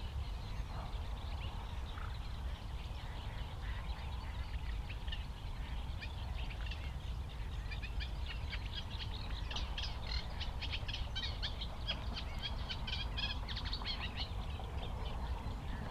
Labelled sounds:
Eurasian Reed Warbler (Acrocephalus scirpaceus)
- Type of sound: song